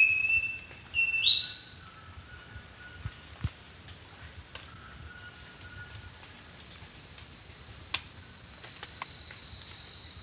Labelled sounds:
Brown-winged Schiffornis (Schiffornis turdina)
- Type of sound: song